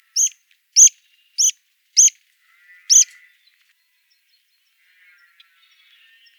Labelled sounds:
Water Pipit (Anthus spinoletta)
- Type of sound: flight call
- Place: Micigliano, Provincia di Rieti, Lazio, Italy
- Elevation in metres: 1800
- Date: 2015-07-08 09:00